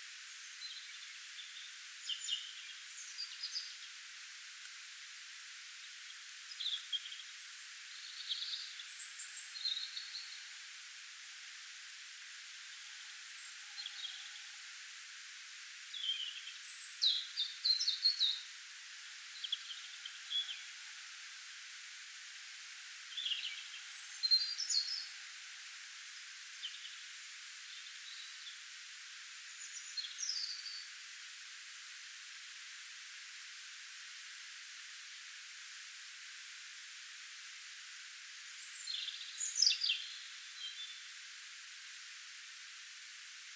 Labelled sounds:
European Robin (Erithacus rubecula)
- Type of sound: song